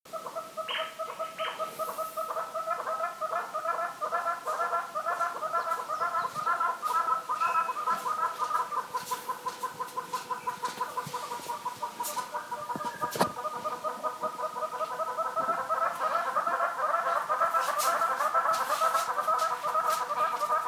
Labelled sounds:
Damara Red-billed Hornbill (Tockus damarensis)
- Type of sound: call, duet
- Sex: female, male
- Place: Brakwater, Khomas, Namibia
- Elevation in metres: 1500
- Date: 2015-11-09 06:00
- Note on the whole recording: Typical head and body "bobbing" behaviour by a pair during this territorial duet; when fledged young are with pair, the youngsters can be heard learning this call sequence. Mostly heard at dawn; but will also call in response to other pairs during the day